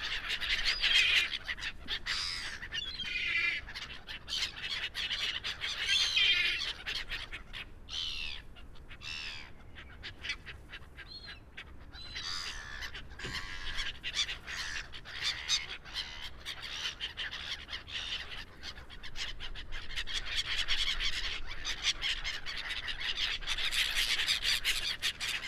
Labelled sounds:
Black-headed Gull (Chroicocephalus ridibundus)